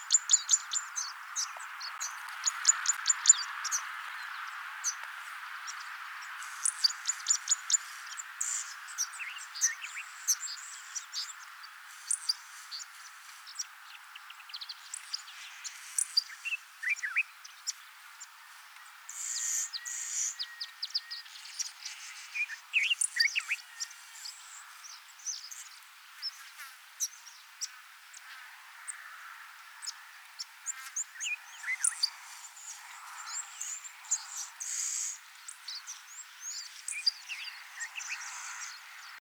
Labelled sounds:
Yellow-mantled Widowbird (Euplectes macroura)
- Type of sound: song